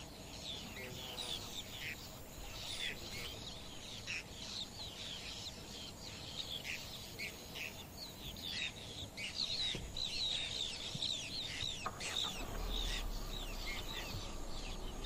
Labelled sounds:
Whiskered Tern (Chlidonias hybrida)